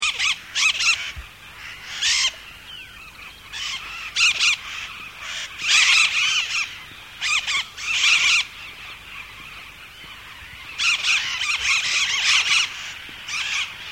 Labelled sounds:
Blue-crowned Parakeet (Thectocercus acuticaudatus)
- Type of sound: flight call
- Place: Pampa Grande, Santa Cruz, Bolivia
- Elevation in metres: 1400
- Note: At least 1000 in the area. At 1355 m, somewhere in the Pampa Grande area